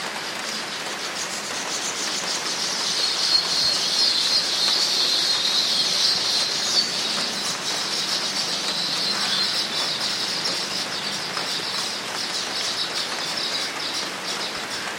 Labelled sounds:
Baya Weaver (Ploceus philippinus)
- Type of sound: call
- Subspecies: philippinus
- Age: adult
- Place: Mumbai, Mumbai Suburban, Maharashtra, India
- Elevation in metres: 10
- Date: 2011-07-17 07:00